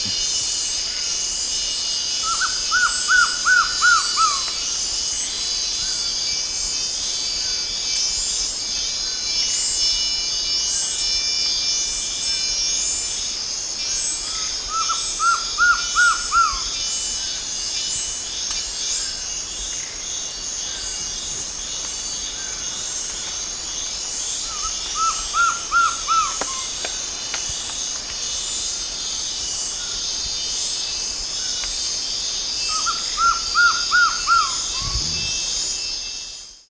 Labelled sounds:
Collared Trogon (Trogon collaris)
- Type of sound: song